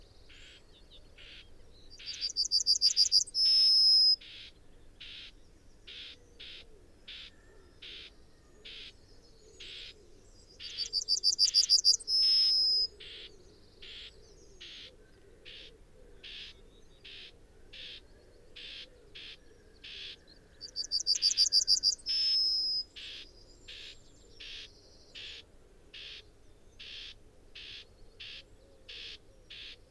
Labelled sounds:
Yellowhammer (Emberiza citrinella)
- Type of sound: song
- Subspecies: citrinella
- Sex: male
- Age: adult
- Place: Ryedale District, (near Helperthorpe), North Yorkshire, England, United Kingdom
- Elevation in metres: 80
- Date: 2021-07-25 06:26